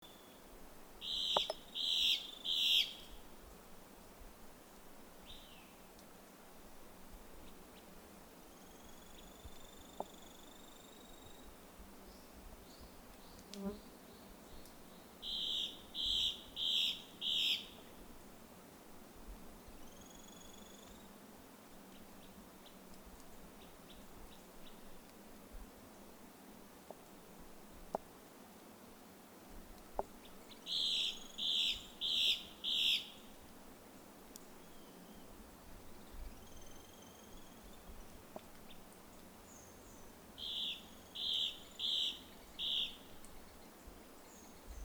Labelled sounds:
Black-billed Scythebill (Campylorhamphus falcularius)
- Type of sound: song
- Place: Monte Alegre, Telêmaco Borba, Paraná, Brazil
- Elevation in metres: 850
- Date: 2013-07-16 06:30
- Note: FCF0887 - Fonoteca Casa da Floresta